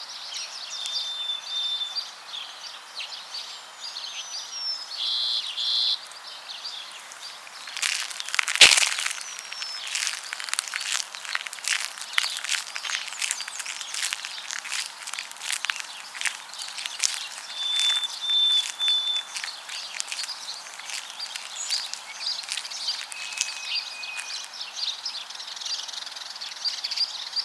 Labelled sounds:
Harris's Sparrow (Zonotrichia querula)